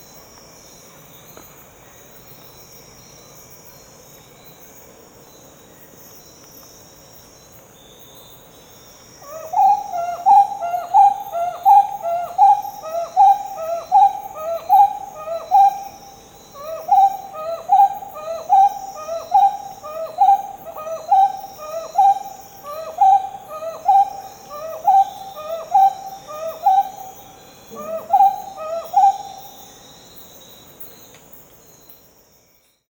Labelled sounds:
Marbled Wood Quail (Odontophorus gujanensis)
- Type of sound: canto